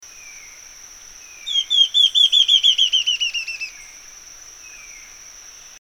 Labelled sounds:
Duida Woodcreeper (Lepidocolaptes duidae)
- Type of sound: song
- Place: Mirador de Lumbaqui, Sucumbios, Ecuador
- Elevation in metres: 850
- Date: 2011-07-25 14:10